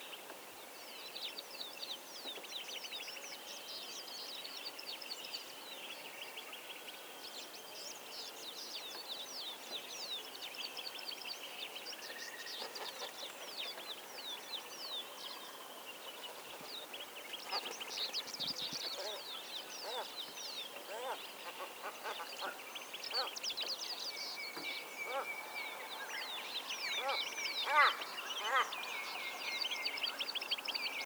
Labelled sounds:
White-bellied Go-away-bird (Crinifer leucogaster)
- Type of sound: call